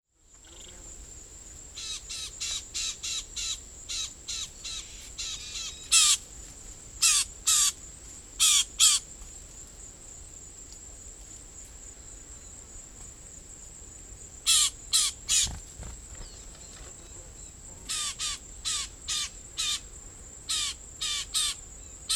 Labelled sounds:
Rattling Cisticola (Cisticola chiniana)
- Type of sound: call
- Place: Manyeleti Game Reserve, South Africa
- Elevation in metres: 360
- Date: 2023-08-31 17:00